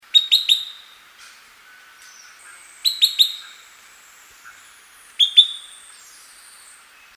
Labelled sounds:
Chestnut-rumped Woodcreeper (Xiphorhynchus pardalotus)
- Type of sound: call
- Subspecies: caurensis
- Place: La Escalera, Bolívar, Venezuela
- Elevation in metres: 1400
- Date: 2009-03-20